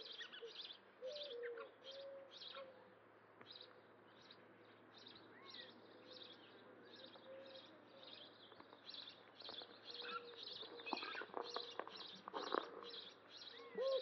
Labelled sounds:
Eurasian Collared Dove (Streptopelia decaocto)